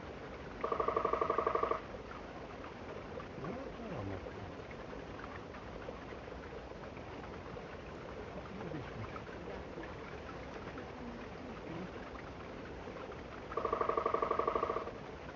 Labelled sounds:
Eurasian Three-toed Woodpecker (Picoides tridactylus)
- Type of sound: drumming
- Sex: male
- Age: adult
- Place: Tatra National Park, Poland (near Zakopane), Powiat tatrzański, Małopolskie, Poland
- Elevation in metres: 1000
- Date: 2023-08-08 10:00